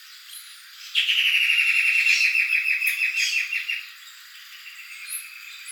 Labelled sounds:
Straight-billed Woodcreeper (Dendroplex picus)
- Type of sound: song
- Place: Pacoti, Ceará, Brazil
- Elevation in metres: 750
- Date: 2019-07-16 09:30